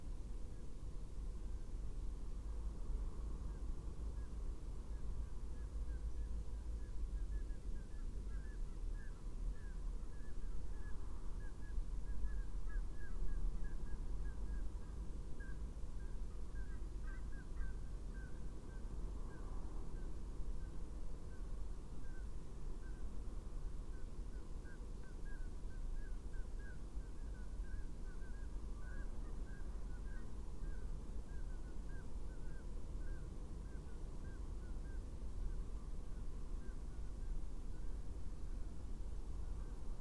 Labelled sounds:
Common Scoter (Melanitta nigra)
- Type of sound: nocturnal flight call
- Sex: male
- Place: Great Britain, North Yorkshire, England, United Kingdom
- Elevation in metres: 30
- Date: 2021-04-12 23:30